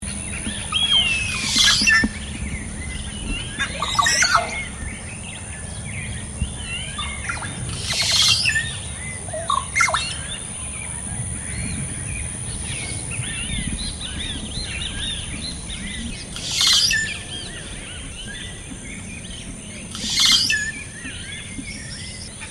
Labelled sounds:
Yellow-rumped Cacique (Cacicus cela)
- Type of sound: call
- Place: Summit Gardens, Panama
- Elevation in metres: 100
- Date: 2006-05-05 15:00